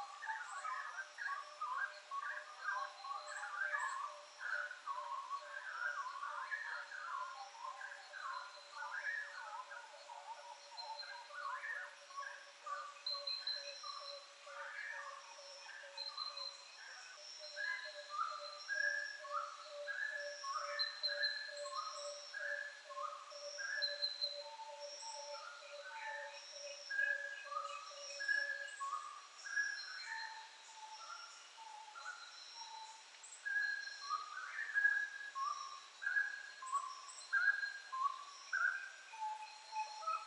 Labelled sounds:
Grey-cowled Wood Rail (Aramides cajaneus)
- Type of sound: song